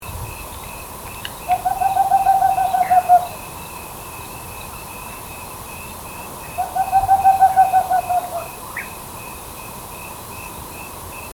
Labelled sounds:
Whiskered Screech Owl (Megascops trichopsis)
- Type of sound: song
- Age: adult
- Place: Stewart Campground, Coronado National Forest (near San Simon), Cochise County, Arizona, United States
- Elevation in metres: 1500
- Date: 2021-05-20 19:30
- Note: About 15m away in mixed pine/juniper/sycamore riparian forest